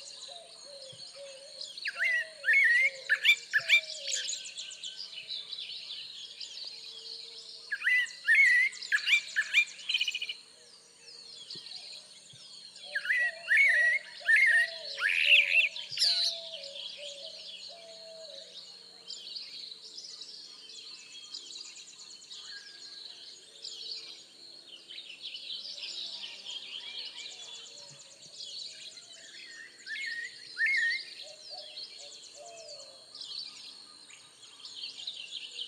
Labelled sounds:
Rufous-backed Thrush (Turdus rufopalliatus)
- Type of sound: song